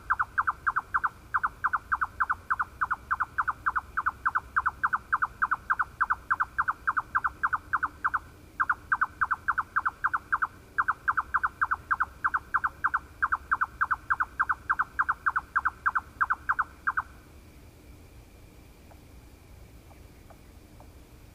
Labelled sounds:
Red-necked Nightjar (Caprimulgus ruficollis)